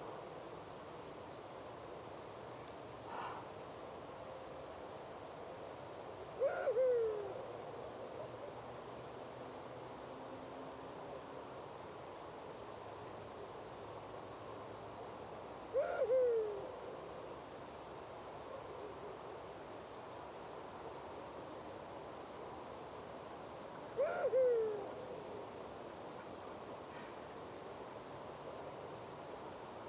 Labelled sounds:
Eurasian Eagle-Owl (Bubo bubo)
- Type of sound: song